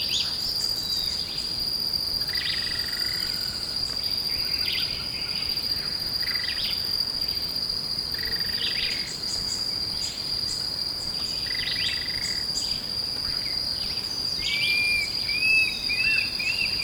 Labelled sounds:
Tufted Antshrike (Mackenziaena severa)
- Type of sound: song